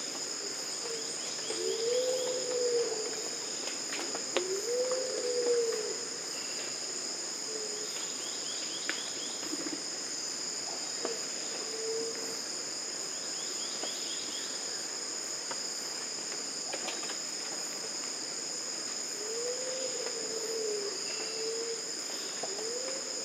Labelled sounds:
Grey-headed Fruit Dove (Ptilinopus hyogastrus)
- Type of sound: song